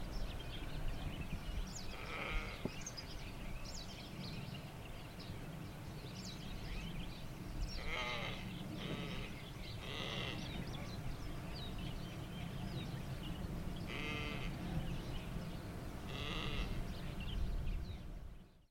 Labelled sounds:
Glossy Ibis (Plegadis falcinellus)
- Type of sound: call